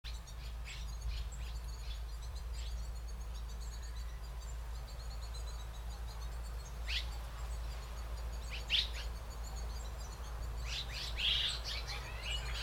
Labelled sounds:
Red-rumped Swallow (Cecropis daurica)
- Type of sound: call, flight call, song
- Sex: female, male
- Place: Santa María de Trassierra, Córdoba, Andalucía, Spain
- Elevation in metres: 400
- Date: 2017-08-20